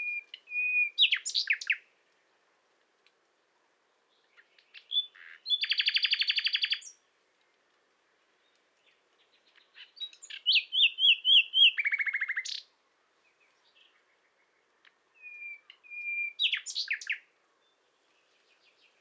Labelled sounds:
Common Nightingale (Luscinia megarhynchos)
- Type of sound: song